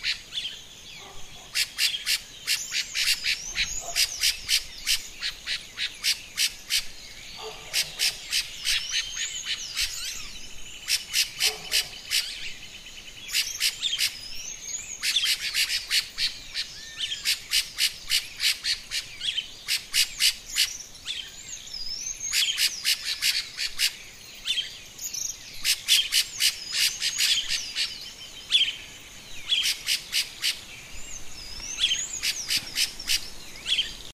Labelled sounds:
Pale-breasted Thrush (Turdus leucomelas)
- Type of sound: song